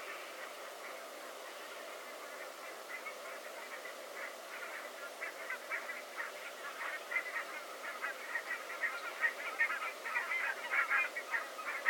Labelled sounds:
Barnacle Goose (Branta leucopsis)